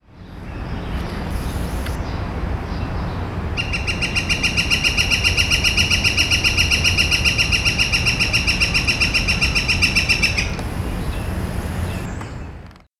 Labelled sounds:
Northern Flicker (Colaptes auratus)
- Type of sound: song
- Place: Central Park, New York city, USA, United States
- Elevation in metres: 21
- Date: 2011-05-13